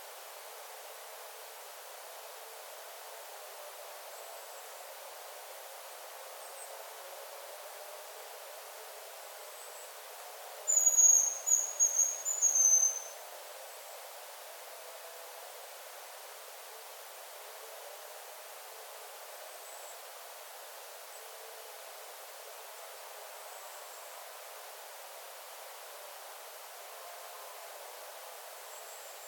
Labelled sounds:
Hazel Grouse (Tetrastes bonasia)
- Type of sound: song